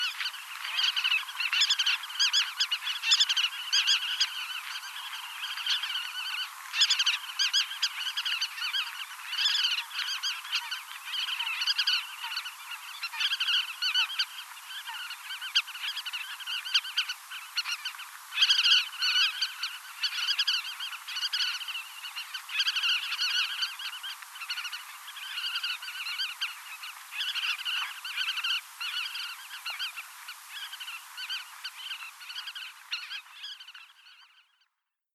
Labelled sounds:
Collared Pratincole (Glareola pratincola)
- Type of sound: flight call
- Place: Punta Entinas-Sabinar, Almería, Andalucía, Spain
- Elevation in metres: 10
- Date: 2017-04-05 10:00